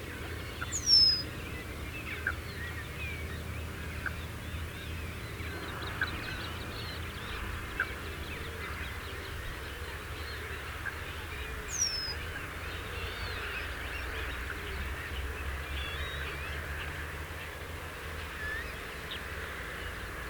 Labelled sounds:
Eurasian Penduline Tit (Remiz pendulinus)
- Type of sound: song